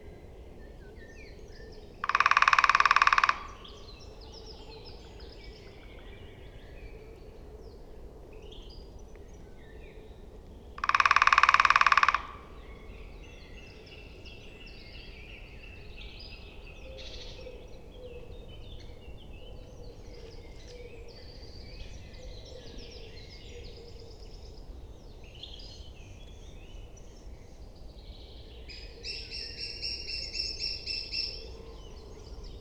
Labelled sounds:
Lesser Spotted Woodpecker (Dryobates minor)
- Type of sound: drumming